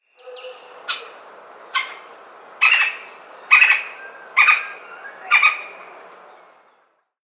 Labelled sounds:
Velasquez's Woodpecker (Melanerpes santacruzi)
- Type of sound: song
- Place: Xalapa Enríquez, Xalapa, Veracruz, Mexico
- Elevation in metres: 1400
- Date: 2016-08-05 08:00
- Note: Periurban area near to parque El Haya. Code: HAYA052773Melanerpes_aurifrons